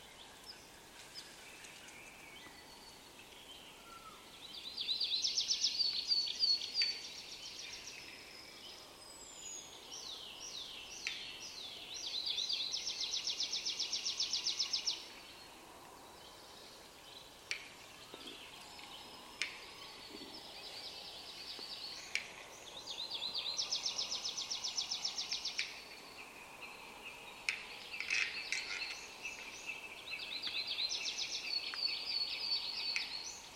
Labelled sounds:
Western Capercaillie (Tetrao urogallus)
- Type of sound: song
- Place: Tärnan, Stockholms län, Sweden
- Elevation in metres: 50
- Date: 2018-04-30 07:18
- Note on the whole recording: One close by to the left, another one further away to the right